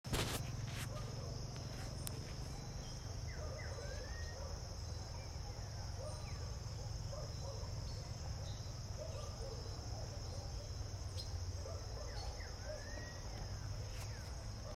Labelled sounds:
Blue-grey Saltator (Saltator coerulescens)
- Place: Yantzaza (Yanzatza) (near Yantzaza), Yantzaza, Zamora Chinchipe, Ecuador
- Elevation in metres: 800
- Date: 2021-05-03 05:00